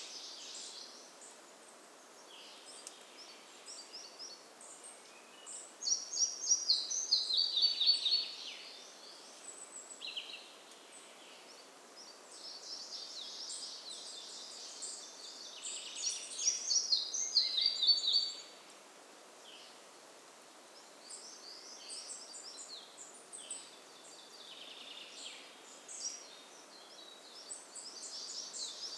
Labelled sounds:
Red-breasted Flycatcher (Ficedula parva)
- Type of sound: song